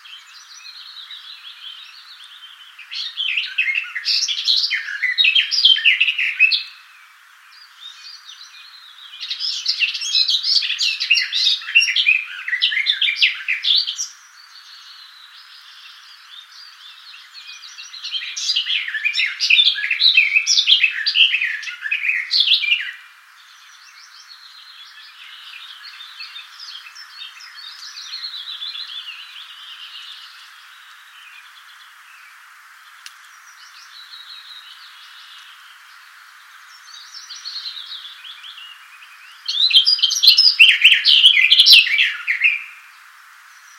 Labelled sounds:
Garden Warbler (Sylvia borin)
- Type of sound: song